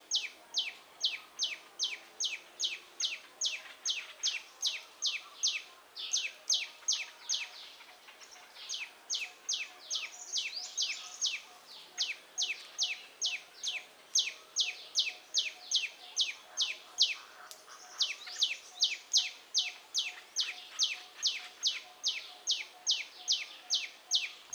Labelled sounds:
Common Tailorbird (Orthotomus sutorius)
- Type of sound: call
- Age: adult
- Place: Cha-am Forest Park, Thailand
- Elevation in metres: 10
- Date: 2023-02-05 09:46